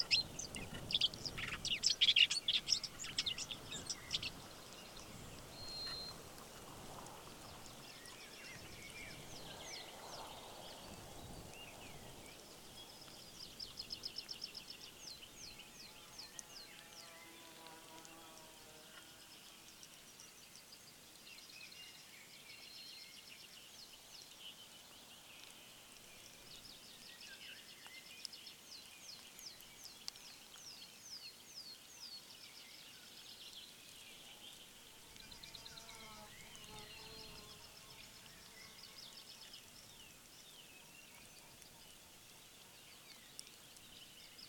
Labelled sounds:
Red-backed Shrike (Lanius collurio)